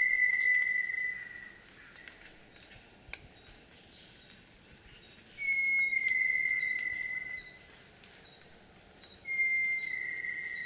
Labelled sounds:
Little Tinamou (Crypturellus soui)
- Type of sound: call